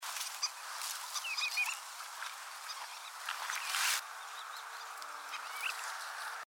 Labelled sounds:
White-tailed Lapwing (Vanellus leucurus)
- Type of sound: alarm call, call
- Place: Shirivan NP, Azerbaijan
- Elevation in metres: -20
- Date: 2022-03-03 15:30